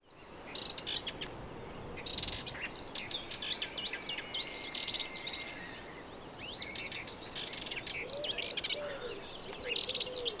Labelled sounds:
Sardinian Warbler (Curruca melanocephala)
- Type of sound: song
- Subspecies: melanocephala
- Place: Cagnac-les-Mines, Tarn, Occitanie, France
- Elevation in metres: 320
- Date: 2017-04-01 11:45
- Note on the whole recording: Responding to playback of call